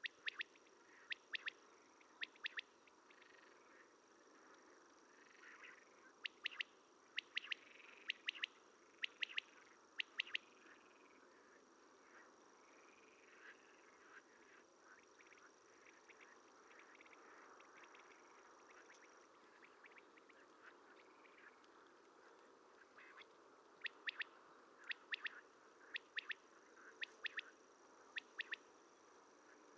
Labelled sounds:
Common Quail (Coturnix coturnix)
- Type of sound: song